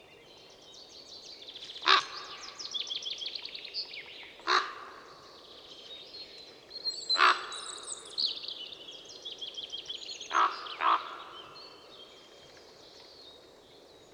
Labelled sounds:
Northern Raven (Corvus corax)
- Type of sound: flight call
- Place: Bellefontaine, Jura, Bourgogne-Franche-Comté, France
- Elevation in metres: 1300
- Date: 2021-04-19 06:30